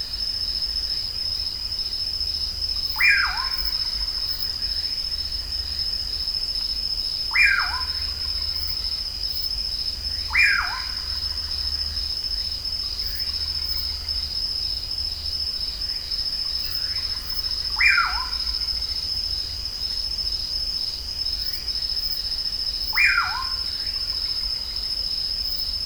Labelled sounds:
Pauraque (Nyctidromus albicollis)
- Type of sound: song